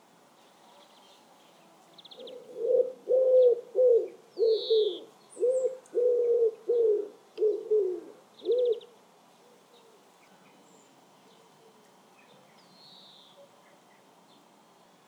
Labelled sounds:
Common Wood Pigeon (Columba palumbus)
- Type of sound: song
- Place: Ravlunda skjutfält, Skåne, Sweden
- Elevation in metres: 30
- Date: 2018-07-28 06:00